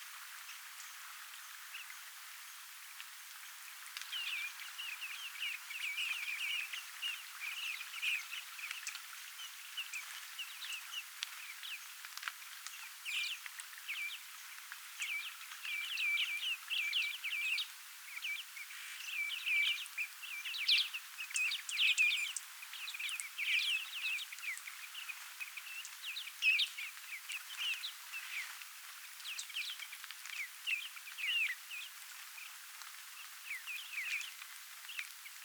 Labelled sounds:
Brown Bullfinch (Pyrrhula nipalensis)
- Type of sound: call
- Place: Road to Henhuen Pass, Ren’ai Township, Nantou County, Taiwan Province, Taiwan
- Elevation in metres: 2200
- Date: 2017-03-09 15:00